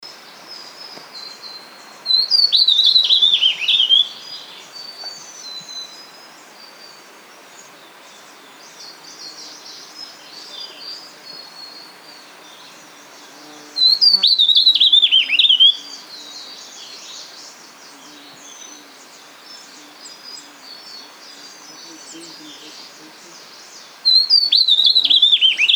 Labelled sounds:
Chinese Cupwing (Pnoepyga mutica)
- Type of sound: song
- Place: Longcanggou, Yingjing, Sichuan, China
- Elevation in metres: 2250
- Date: 2014-05-31 15:01